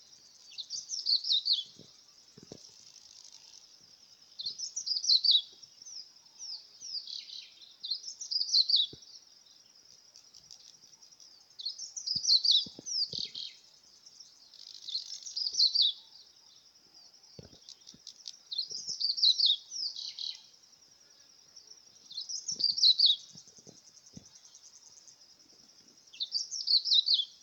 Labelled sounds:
Yellow-bellied Eremomela (Eremomela icteropygialis)
- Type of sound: song